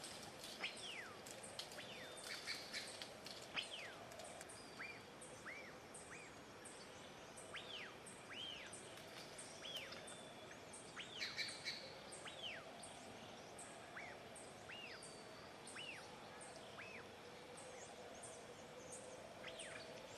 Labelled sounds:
Bare-faced Curassow (Crax fasciolata)
- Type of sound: call
- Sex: male
- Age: adult
- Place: Núcleo da VALE - Carajás, Parauapebas-PA, Pará, Brazil
- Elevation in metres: 650
- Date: 2023-09-06 7:15
- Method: in the hand